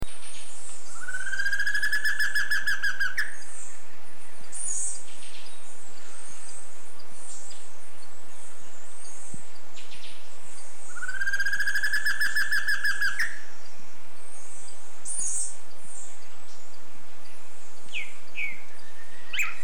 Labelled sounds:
Giant Antshrike (Batara cinerea)
- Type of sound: song
- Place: Reserva Ecológica de Guapiaçu, RJ, Brazil
- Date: 2006-08-08 13:33